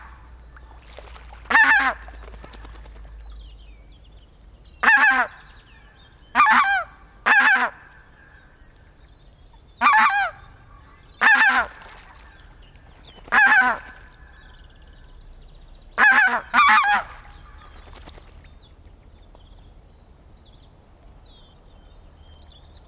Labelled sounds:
Greater White-fronted Goose (Anser albifrons)
- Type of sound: call
- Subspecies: flavirostris
- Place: Porth Hellick Pool, St Mary's, Isles of Scilly, England, United Kingdom
- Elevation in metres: 2
- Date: 2013-03-20 12:37
- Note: Same 6 (2nd cal-y spring) as in XC124009, XC123892, XC123891, XC123890, XC118578 & XC125993. They were very vocal today: in this recording, all 6 were bathing in close proximety to one of the bird hides. This recording is entirely unedited